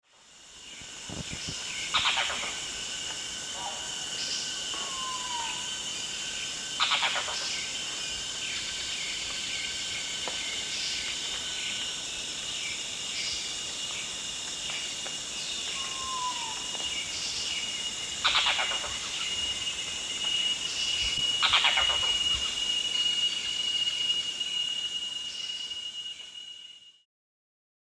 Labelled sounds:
Red-bearded Bee-eater (Nyctyornis amictus)
- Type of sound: song
- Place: Danum Valley, Sabah, Borneo, Malaysia
- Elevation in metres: 240